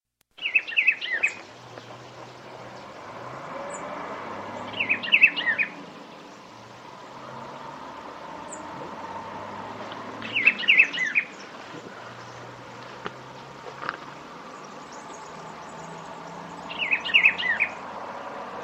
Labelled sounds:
Rufous-browed Peppershrike (Cyclarhis gujanensis)
- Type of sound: song
- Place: ECOAN Lodge, Abra Patricia, San Martin, Peru
- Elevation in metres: 2300
- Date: 2010-10-14